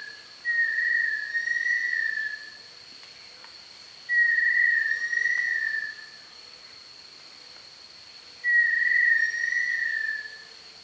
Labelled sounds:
Little Tinamou (Crypturellus soui)
- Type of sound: song